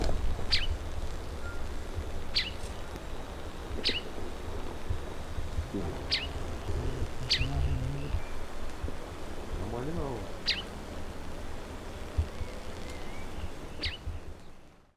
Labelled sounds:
Red Tanager (Piranga flava)
- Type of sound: call
- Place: Afonso Cláudio, Espírito Santo, Brazil
- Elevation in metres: 480
- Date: 2017-09-05 14:30